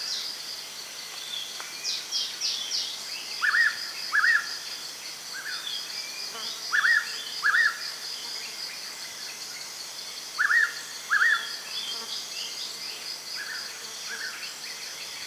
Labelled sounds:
Blue-winged Pitta (Pitta moluccensis)
- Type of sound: song